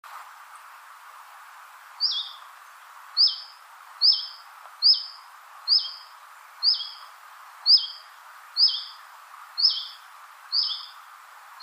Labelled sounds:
Common Chiffchaff (Phylloscopus collybita)
- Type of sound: call
- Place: Augsburg, Siebentischwald, east of past Behringer Hof, Germany
- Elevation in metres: 500
- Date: 2017-08-14 17:30